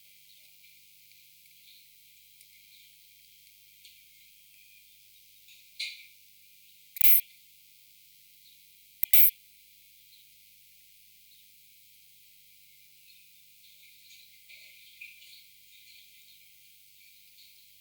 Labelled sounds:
Cyprian Plump Bush-cricket (Isophya mavromoustakisi)
- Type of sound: calling song